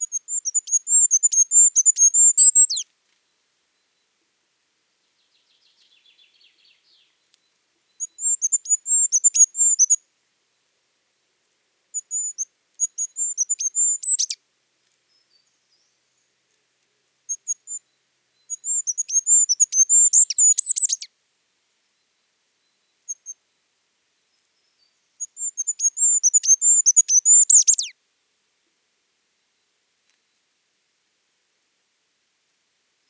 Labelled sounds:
Goldcrest (Regulus regulus)